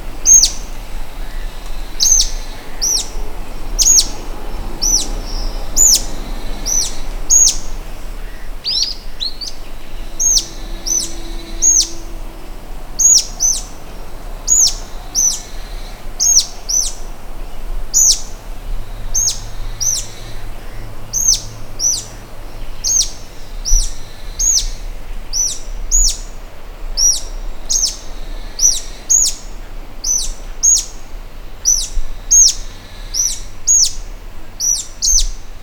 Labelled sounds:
Grey-bellied Spinetail (Synallaxis cinerascens)